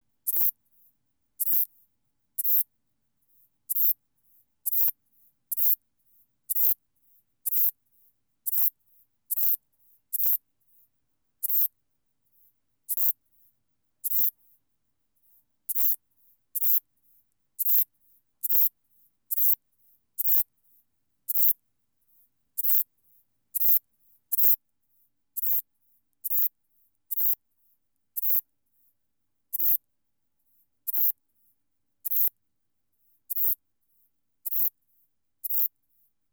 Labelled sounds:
Ephippiger diurnus
- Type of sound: calling song
- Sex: male
- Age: adult
- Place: Posbank, Netherlands
- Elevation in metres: 90
- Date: 1993-09-10
- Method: studio recording
- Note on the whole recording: m,roep, opn.n.2>3,2e m op afstand, 21°C, setting:3